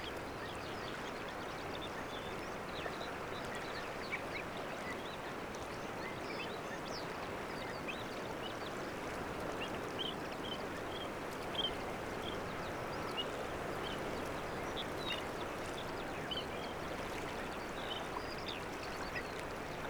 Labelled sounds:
Pied Avocet (Recurvirostra avosetta)
- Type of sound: call